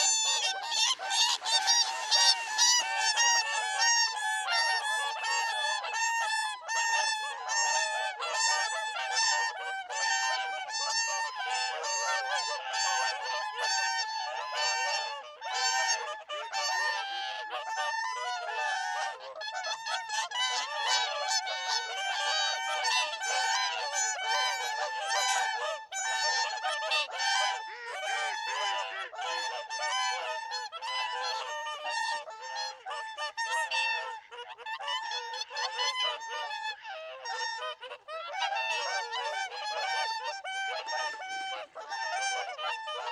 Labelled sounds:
Whooper Swan (Cygnus cygnus)
- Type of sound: call